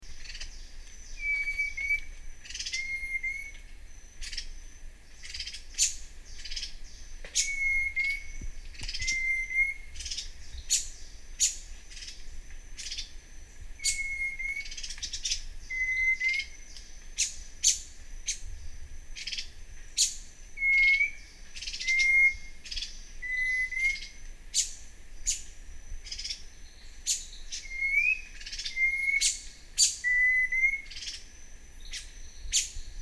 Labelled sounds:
Flutist Wren (Microcerculus ustulatus)
- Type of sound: song
- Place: Upper escalera, Bolivar, Venezuela
- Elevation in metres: 1300
- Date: 2017-02-01 10:00